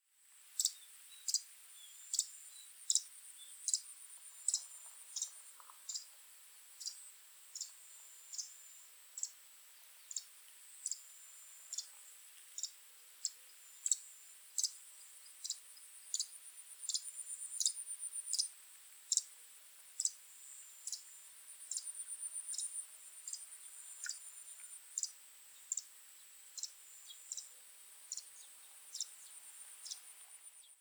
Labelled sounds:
Zitting Cisticola (Cisticola juncidis)
- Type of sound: song
- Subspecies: tinnabulans
- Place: That Luang (south), Vientiane Prefecture, Laos
- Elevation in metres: 170
- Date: 2022-08-17 07:45
- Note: Singing while in flight over breeding site